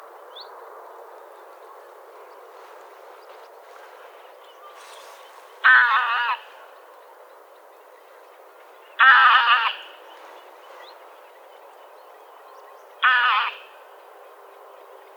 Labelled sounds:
Greylag Goose (Anser anser)
- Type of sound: flight call
- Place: Castiglione della Pescaia, Provincia di Grosseto, Toscana, Italy
- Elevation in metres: 0
- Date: 2012-01-17 07:00